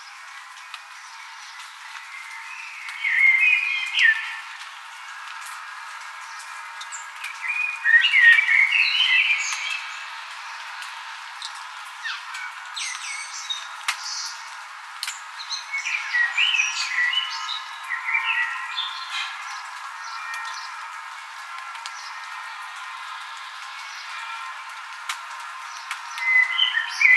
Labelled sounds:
Common Blackbird (Turdus merula)
- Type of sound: song